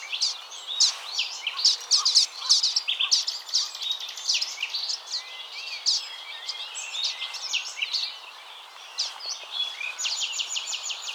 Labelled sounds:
Common Waxbill (Estrilda astrild)